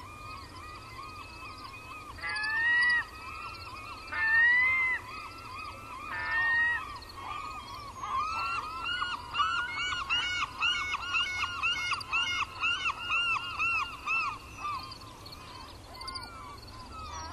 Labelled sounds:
Glaucous-winged Gull (Larus glaucescens)
- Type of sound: call